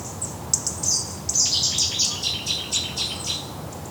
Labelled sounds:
Cetti's Warbler (Cettia cetti)
- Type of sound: song
- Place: Vila Nova de Cacela (near Tavira), Vila Real de Santo António, Faro, Portugal
- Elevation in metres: 0
- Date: 2018-11-30 17:10